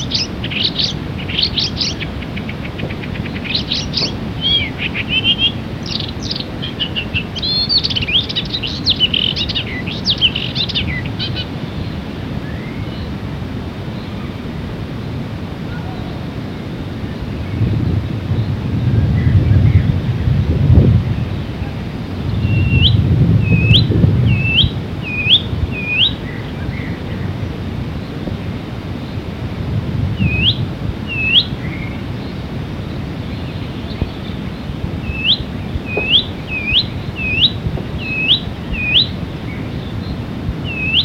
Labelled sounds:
Blyth's Reed Warbler (Acrocephalus dumetorum)
- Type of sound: song